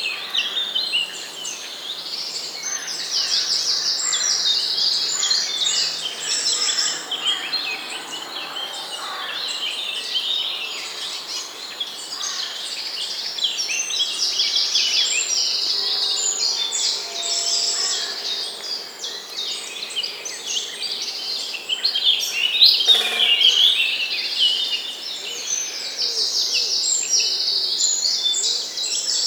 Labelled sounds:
Great Spotted Woodpecker (Dendrocopos major)
- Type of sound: drumming